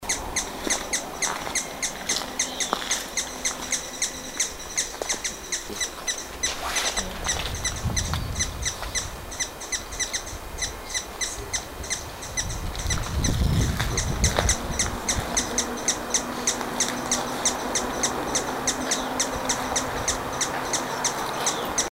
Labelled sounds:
Fiery-throated Hummingbird (Panterpe insignis)
- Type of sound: call
- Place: Cerro de la Muerte, Talamanca Range, Costa Rica
- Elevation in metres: 3200
- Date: 2014-01-19 09:00